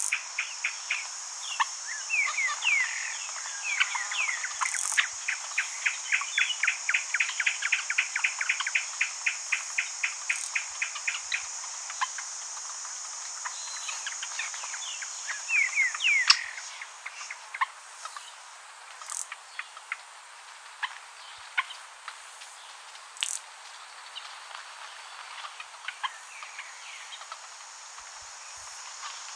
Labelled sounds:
Maranon Crescentchest (Melanopareia maranonica)